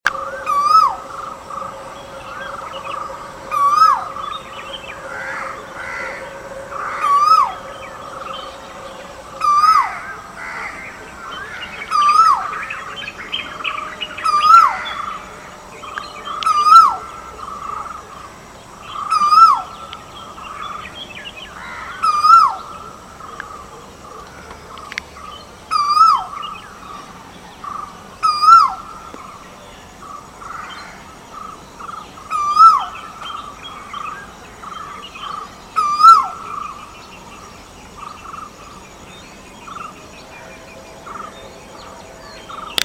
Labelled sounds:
Asian Koel (Eudynamys scolopaceus)
- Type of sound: call, song
- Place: Cotarli Sanguem, South Goa, Goa, India
- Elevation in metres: 50
- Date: 2017-03-04 08:30